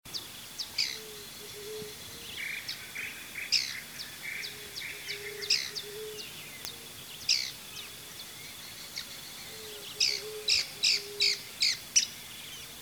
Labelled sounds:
Sclater's Tyrannulet (Phyllomyias sclateri)
- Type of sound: dawn song
- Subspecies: sclateri
- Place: Salta: Gallinato, 1370 m, Argentina
- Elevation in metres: 1400
- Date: 2015-10-28 06:29